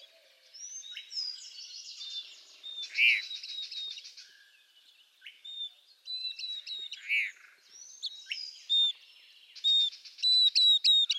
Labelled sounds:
Northern Beardless Tyrannulet (Camptostoma imberbe)
- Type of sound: dawn song